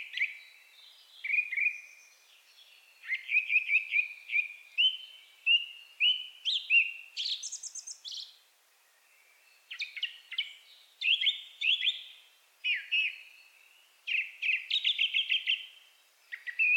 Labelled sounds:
Song Thrush (Turdus philomelos)
- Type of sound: song